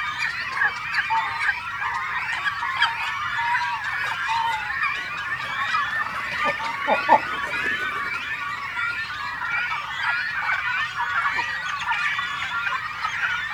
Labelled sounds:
Great Cormorant (Phalacrocorax carbo)